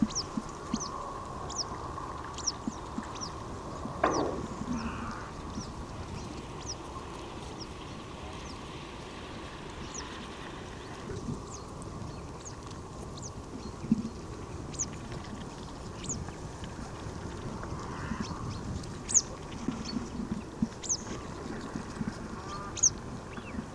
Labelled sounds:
Eastern Yellow Wagtail (Motacilla tschutschensis)
- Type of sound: call
- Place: Arrondissement de Rochefort (near Marennes-Hiers-Brouage), Charente-Maritime, Nouvelle-Aquitaine, France
- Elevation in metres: 0
- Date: 2022-01-30 17:00